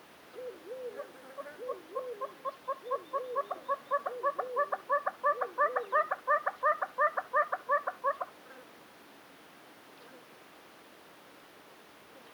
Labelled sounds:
Northern Red-billed Hornbill (Tockus erythrorhynchus)
- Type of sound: song